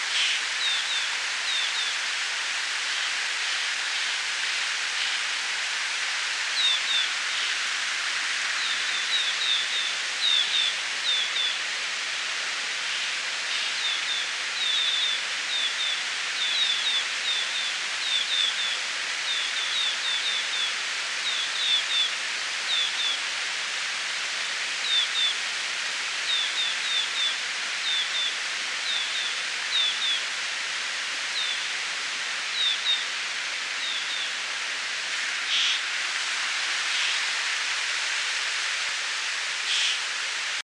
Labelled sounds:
White-collared Jay (Cyanolyca viridicyanus)
- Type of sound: call